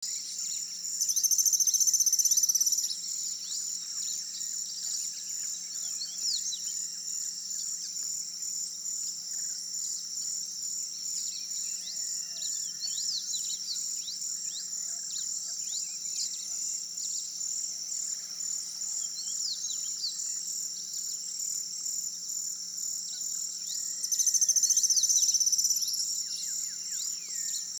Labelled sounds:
Spotted Piculet (Picumnus pygmaeus)
- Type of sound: song
- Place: Ulianopolis, Ulianópolis, Pará, Brazil
- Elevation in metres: 120
- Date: 2019-01-21 06:30
- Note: FCF 2567